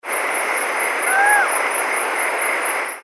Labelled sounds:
Black-banded Owl (Strix huhula)
- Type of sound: song
- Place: Acambuco, Tartagal, Salta, Argentina
- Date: 2005-03-26